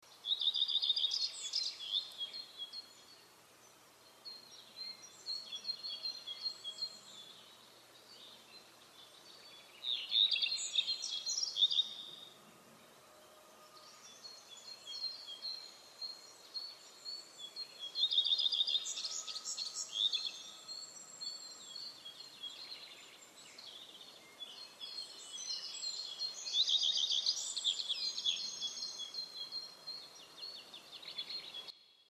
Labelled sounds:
Common Redstart (Phoenicurus phoenicurus)
- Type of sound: song
- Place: Königstuhl Heidelberg, Germany
- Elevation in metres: 550
- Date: 2019-05-24 11:16